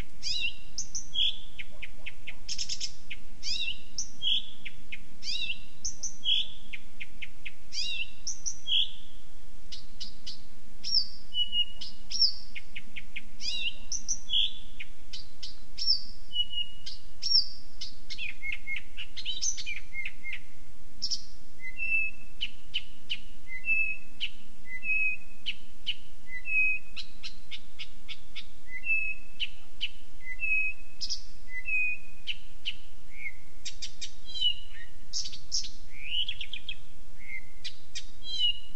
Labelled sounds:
Blyth's Reed Warbler (Acrocephalus dumetorum)
- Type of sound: song